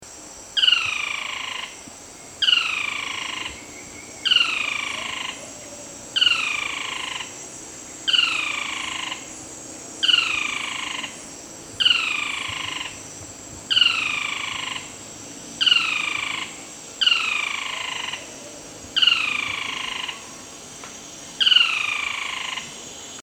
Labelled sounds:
Olive-backed Foliage-gleaner (Automolus infuscatus)
- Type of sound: call
- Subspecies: badius
- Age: adult
- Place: Cirandeira Bela, Manacapuru, Amazonas, Brazil
- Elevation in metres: 20
- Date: 2020-06-21 06:30